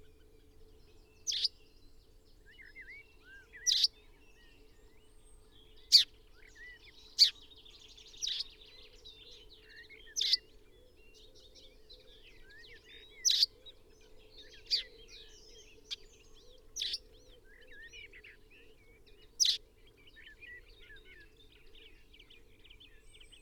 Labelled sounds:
Eurasian Tree Sparrow (Passer montanus)
- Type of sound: call